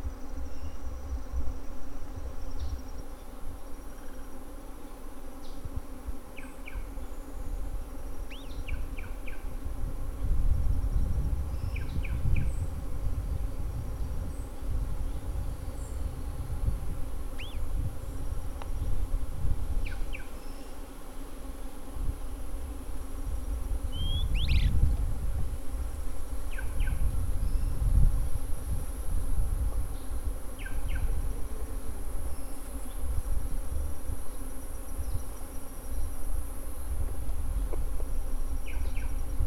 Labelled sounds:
Long-tailed Tyrant (Colonia colonus)
- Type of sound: song